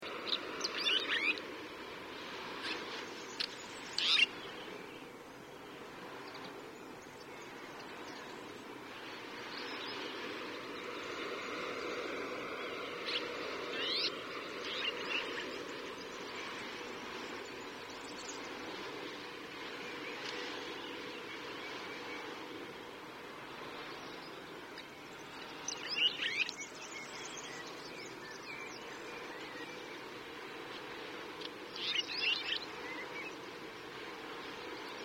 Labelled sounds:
Red-rumped Swallow (Cecropis daurica)
- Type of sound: flight call
- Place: Bellaguarda, Les Garrigues, Catalunya, Spain
- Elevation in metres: 650
- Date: 2021-04-05 10:00